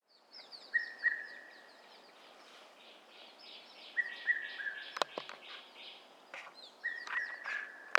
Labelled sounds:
Red-chested Cuckoo (Cuculus solitarius)
- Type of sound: call
- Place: Korogwe, Tanga, Tanzania
- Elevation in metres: 1800
- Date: 2012-10-28 11:00